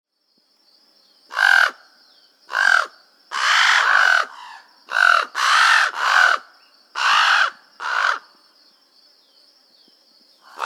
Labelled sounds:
White-necked Raven (Corvus albicollis)
- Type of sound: call
- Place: Mutinondo Wilderness area, Northern Province, Zambia
- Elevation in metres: 1500
- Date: 2021-11-23